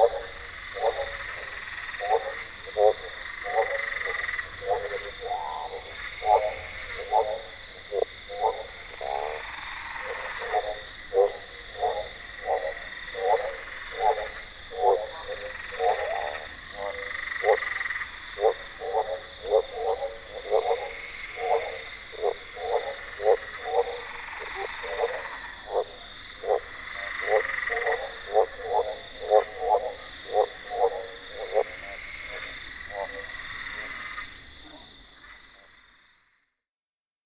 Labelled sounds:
Giant Barred-Frog (Mixophyes iteratus)
- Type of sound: advertisement call